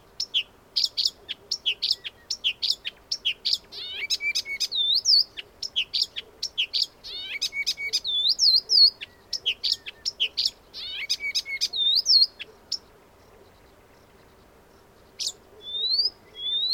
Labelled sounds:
Blyth's Reed Warbler (Acrocephalus dumetorum)
- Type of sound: song